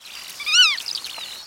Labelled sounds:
Black-tailed Godwit (Limosa limosa)
- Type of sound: call
- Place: Gemeinde Apetlon (near Apetlon), Neusiedl am See, Burgenland, Austria
- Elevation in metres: 120
- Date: 2018-04-22 09:00